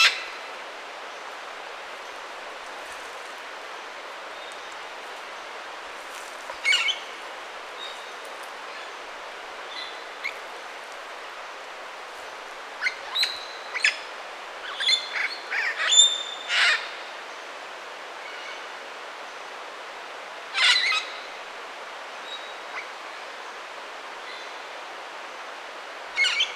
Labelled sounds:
Lilac-crowned Amazon (Amazona finschi)
- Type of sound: call